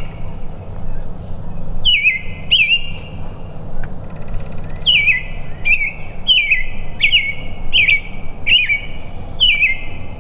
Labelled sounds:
American Robin (Turdus migratorius)
- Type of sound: song